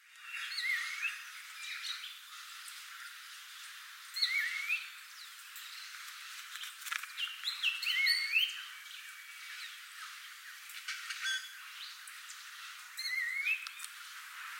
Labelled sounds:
Clay-colored Thrush (Turdus grayi)
- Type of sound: song
- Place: Guanacaste, Costa Rica
- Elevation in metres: 10
- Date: 2015-03-28 06:00
- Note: My notes say Robin...so assuming this is Clay-colored Thrush. Filtered out with High Pass filter